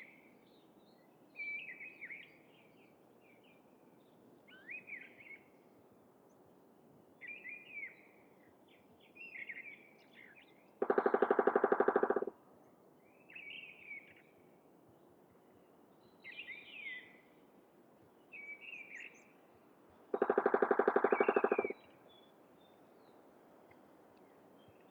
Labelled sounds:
Black Woodpecker (Dryocopus martius)
- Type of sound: drumming